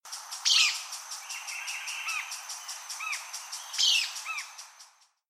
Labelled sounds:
Black-capped Foliage-gleaner (Philydor atricapillus)
- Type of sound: call
- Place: Reserva Ecológica de Guapi Açu (REGUA), RJ, Brazil
- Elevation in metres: 200
- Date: 2015-11-25